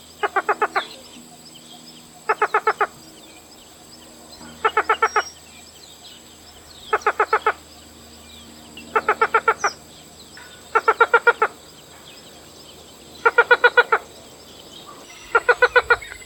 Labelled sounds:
Red-legged Crake (Rallina fasciata)
- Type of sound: call
- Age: adult
- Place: Kinta District (near Ipoh), Perak, Malaysia
- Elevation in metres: 50
- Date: 2022-10-06 10:00
- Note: Observed 2 Red-legged Crakes later in the morning near the hills in very thick undergrowth. There were very, very close to me but not visible (one seen briefly in flight). They were calling out to each other (responsive calls) using a variety of call types. A number of audio recordings of calls between the 2 birds